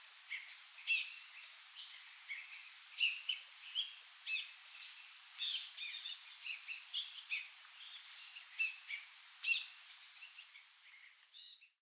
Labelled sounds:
Cinereous Bulbul (Hemixos cinereus)